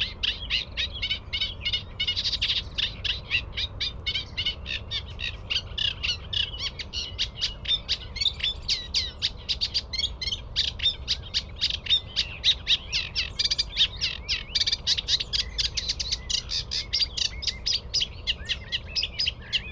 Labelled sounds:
Eurasian Reed Warbler (Acrocephalus scirpaceus)
- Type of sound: song